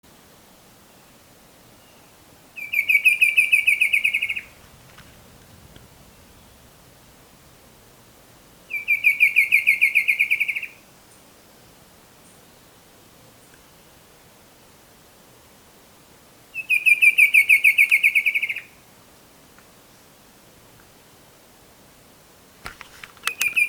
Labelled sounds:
Bicolored Antvireo (Dysithamnus occidentalis)
- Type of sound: song
- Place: Andes, Antioquia, Mesenia Santa Ines, Colombia
- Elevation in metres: 2600
- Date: 2014-06-27 06:00